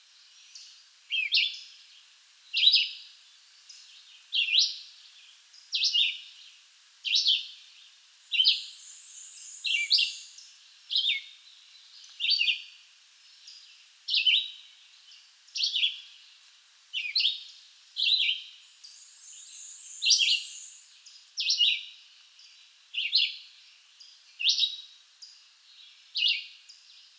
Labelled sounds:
Red-eyed Vireo (Vireo olivaceus)
- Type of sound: song